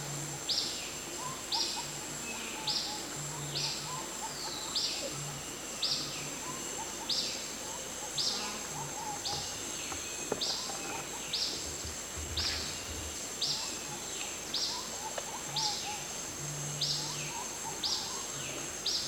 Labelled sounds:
Acadian Flycatcher (Empidonax virescens)
- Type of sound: call